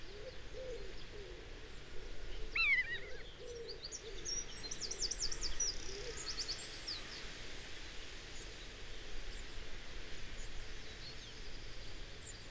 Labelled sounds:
Common Buzzard (Buteo buteo)
- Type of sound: flight call
- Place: Ryedale District (near West Lutton), North Yorkshire, England, United Kingdom
- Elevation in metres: 100
- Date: 2016-07-10 05:49
- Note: Buzzard call ... not filtered ... parabolic ... background noise